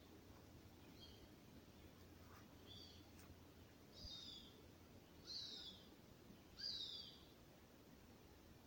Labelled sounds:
Cooper's Hawk (Accipiter cooperii)
- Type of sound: call
- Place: Saint-Bruno-de-Montarville, La Vallée-du-Richelieu, Québec, Canada
- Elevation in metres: 70
- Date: 2019-07-26 17:55